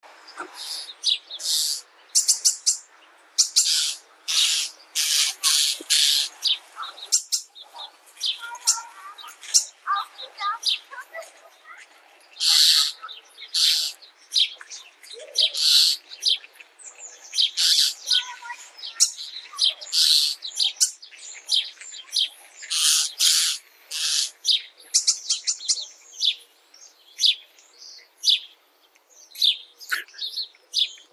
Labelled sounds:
Common Starling (Sturnus vulgaris)
- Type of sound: song
- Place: Bobingen / Schwettinger -in Bayern, Germany
- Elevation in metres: 516
- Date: 2018-05-09
- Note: in village-habitat in a residential area (near my home Kursana). this area is with well lay out gardens, ways ...and at all beautyfull nature. place: (( KUSAvillagEhoMeWALK-001-A )) . day/time: >Wednesday09.05.2019-- ? a clock.MEZ ( [ birWALK!!-maJUs-2018 ]) . all birds this little walk-tour now... hear here . all little walk-tours... month: 05 year: 2018 hear here